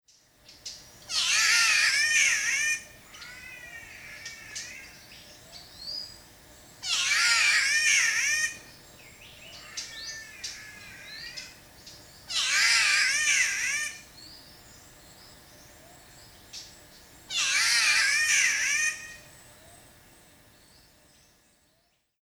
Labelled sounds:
Spotted Catbird (Ailuroedus maculosus)
- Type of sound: song
- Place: Kuranda, Mareeba Shire, Queensland, Australia
- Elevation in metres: 340
- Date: 1993-10-31 07:00
- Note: Two birds singing. Recorded on cassette tape